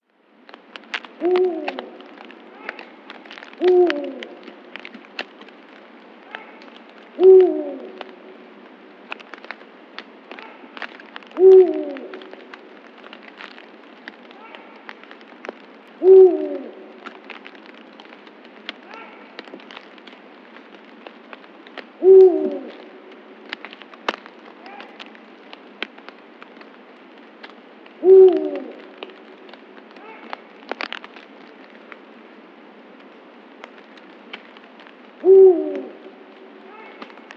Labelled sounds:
Eurasian Eagle-Owl (Bubo bubo)
- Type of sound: call, song
- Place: Riesewohld, Dithmarschen, Schleswig-Holstein, Germany
- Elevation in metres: 40
- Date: 2011-03-20
- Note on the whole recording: Male and (fainter) female; in mixed forest in the near of its aerie; slight rain